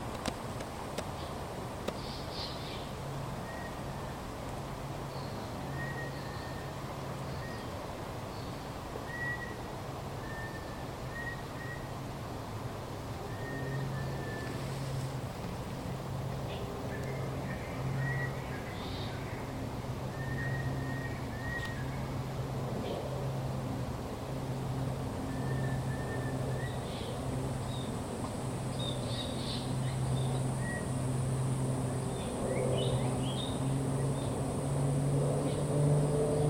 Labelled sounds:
Mangrove Robin (Peneothello pulverulenta)
- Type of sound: call
- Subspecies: leucura
- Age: adult
- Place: Cairns North, Cairns Regional, Queensland, Australia
- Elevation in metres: 0
- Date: 2021-02-02 14:00
- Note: Calling in the mangroves at high tide